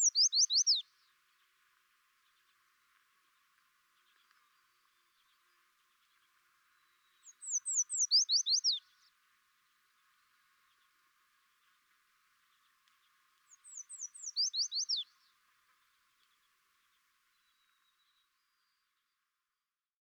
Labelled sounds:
American Yellow Warbler (Setophaga aestiva)
- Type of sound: song